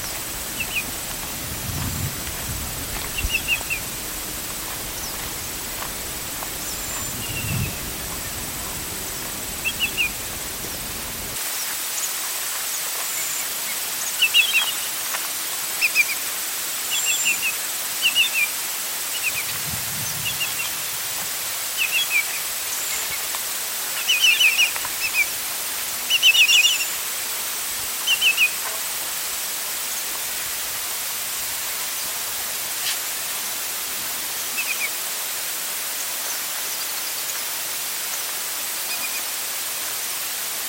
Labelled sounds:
Greater Yellowlegs (Tringa melanoleuca)
- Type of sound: call